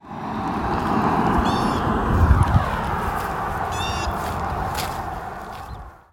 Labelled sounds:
Blue Jay (Cyanocitta cristata)
- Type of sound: call
- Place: Port Townsend, Jefferson County, Washington, United States
- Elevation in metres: 20
- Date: 2021-11-21 11:30
- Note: rarity; first record for Port Townsend